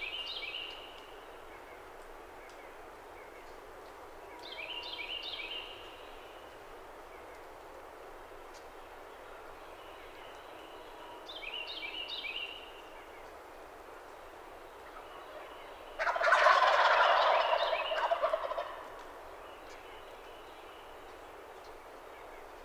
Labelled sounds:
Wild Turkey (Meleagris gallopavo)
- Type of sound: song